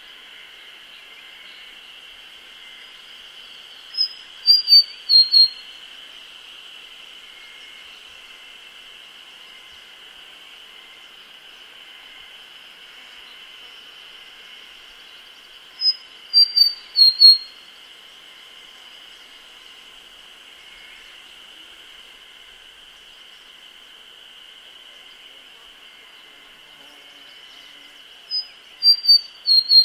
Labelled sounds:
Large-billed Leaf Warbler (Phylloscopus magnirostris)
- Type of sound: song